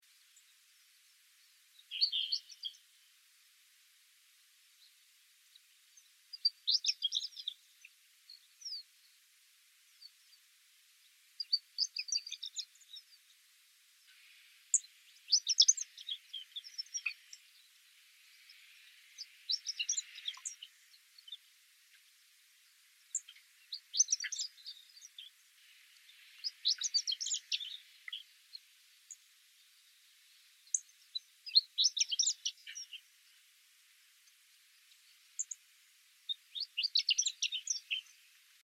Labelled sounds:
Chestnut-eared Bunting (Emberiza fucata)
- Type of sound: subsong
- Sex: male
- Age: adult
- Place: Cape Nanhui, China
- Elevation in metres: 0
- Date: 2020-04-11 07:17